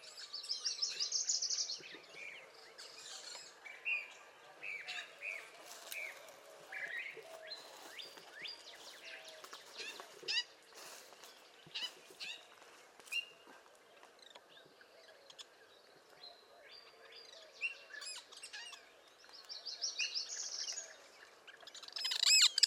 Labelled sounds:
Rose-throated Becard (Pachyramphus aglaiae)
- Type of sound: call